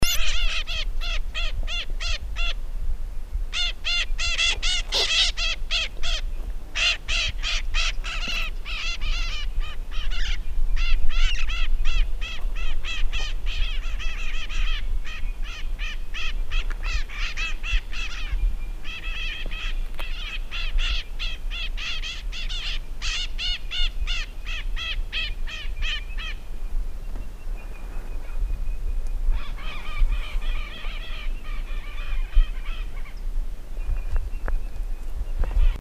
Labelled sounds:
Scarlet-fronted Parakeet (Psittacara wagleri)
- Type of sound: flight call
- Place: RNA El Dorado, Sierra de Santa Marta, Magdalena, Colombia
- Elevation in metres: 2600
- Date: 2007-06-22 08:20
- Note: a pair of birds in flight